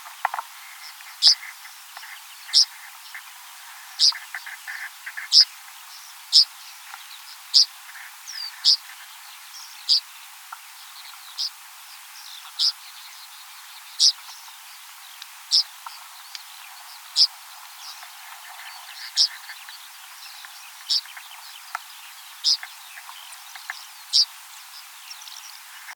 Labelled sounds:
Blyth's Pipit (Anthus godlewskii)
- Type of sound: alarm call
- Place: Toson Khulstai NP, Tsagaan-Ovoo, Dornod, Mongolia
- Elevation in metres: 900
- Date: 2019-07-13 17:00
- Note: dzit call (alarm)